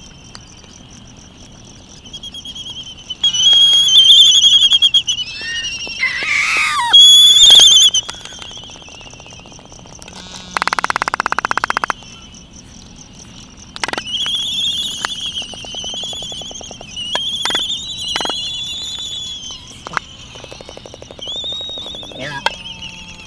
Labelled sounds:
Laysan Albatross (Phoebastria immutabilis)